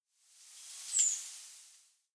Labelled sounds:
Redwing (Turdus iliacus)
- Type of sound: flight call, nocturnal flight call
- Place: Hov, Uppsala, Uppsala län, Sweden
- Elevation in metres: 30
- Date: 2021-10-19 01:59